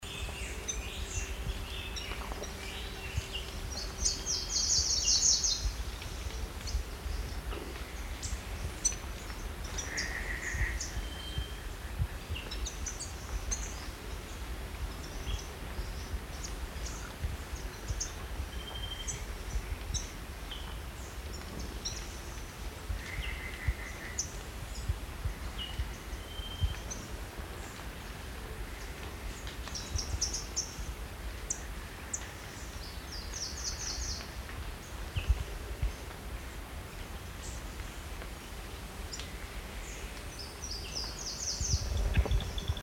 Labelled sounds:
Slate-throated Whitestart (Myioborus miniatus)
- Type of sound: song
- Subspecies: sanctaemartae
- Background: unknown (calls)
- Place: Magdalena: San Lorenzo ridge, Sierra Nevada de Santa Marta, Colombia
- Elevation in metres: 2100
- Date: 2007-02-11 06:55
- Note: Humid forest. Krabbe (2008) cut 2. Tape reference: A 264-271